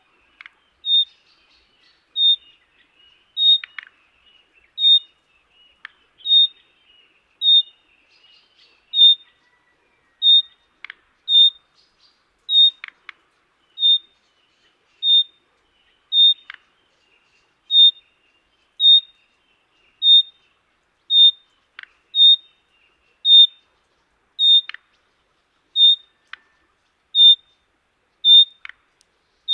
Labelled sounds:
Common Nightingale (Luscinia megarhynchos)
- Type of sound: song